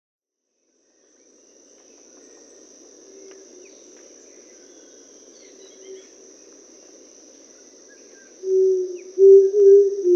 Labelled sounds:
Green-billed Coucal (Centropus chlororhynchos)
- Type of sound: song
- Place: Kudawa area, Sri Lanka
- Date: 2016-03-31 8:00